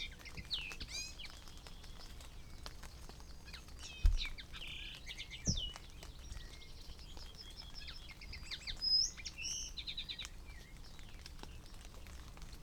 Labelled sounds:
Common Linnet (Linaria cannabina)
- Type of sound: song